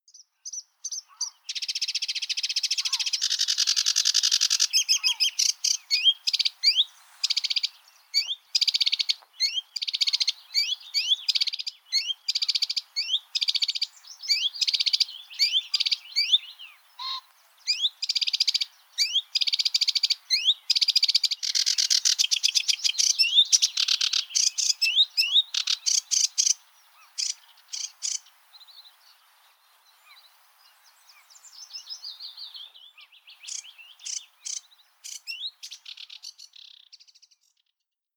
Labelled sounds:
Sedge Warbler (Acrocephalus schoenobaenus)
- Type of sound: song
- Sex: male
- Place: Den Hoorn Texel, Texel, Noord-Holland, Netherlands
- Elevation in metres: 0
- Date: 2017-05-07 12:00